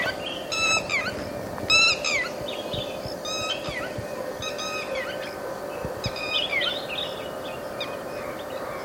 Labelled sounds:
Red-wattled Lapwing (Vanellus indicus)
- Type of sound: call
- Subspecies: indicus
- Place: Kavadi Pat, Pune, Maharashtra, India
- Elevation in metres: 550
- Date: 2011-01-19 10:30